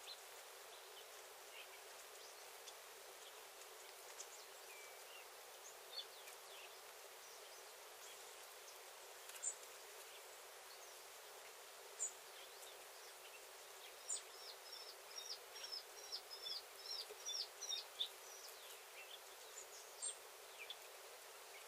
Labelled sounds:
Bluethroat (Luscinia svecica)
- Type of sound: subsong